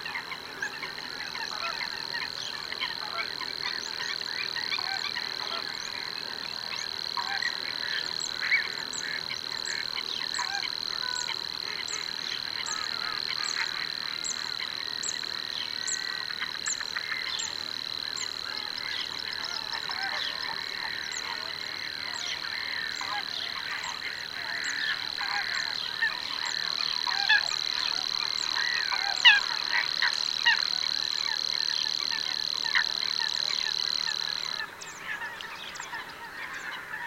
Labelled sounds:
Savi's Warbler (Locustella luscinioides)
- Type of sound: song